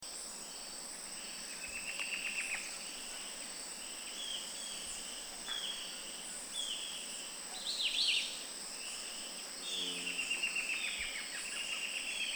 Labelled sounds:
Todd's Antwren (Herpsilochmus stictocephalus)
- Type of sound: call
- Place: Saracá Taquera National Forest, State of Pará, Brazil
- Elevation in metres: 170
- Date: 2021-01-08 08:30